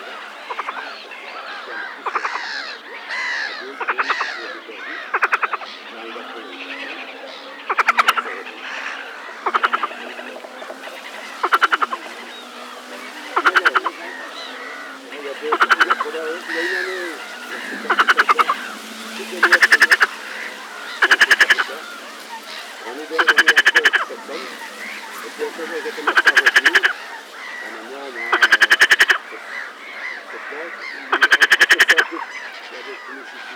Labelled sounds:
Marsh Frog (Pelophylax ridibundus)
- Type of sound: advertisement call
- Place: Reserve Naturell Haut-Geer, Liege, Walloon Region, Belgium
- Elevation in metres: 120
- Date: 2013-06-12 16:00